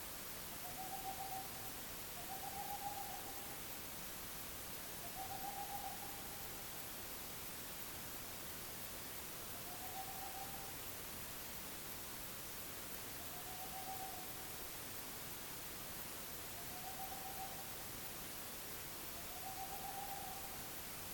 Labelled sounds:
Boreal Owl (Aegolius funereus)